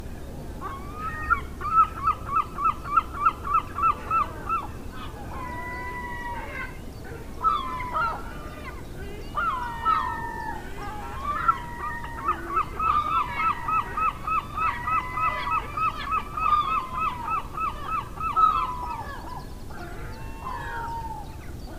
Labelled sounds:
European Herring Gull (Larus argentatus)
- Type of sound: call
- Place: 's-Gravenzande, Westland, Zuid-Holland, Netherlands
- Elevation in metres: 0
- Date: 2021-06-13 05:26